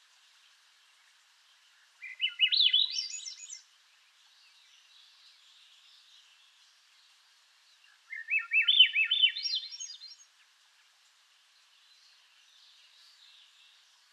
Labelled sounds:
Swainson's Thrush (Catharus ustulatus)
- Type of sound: song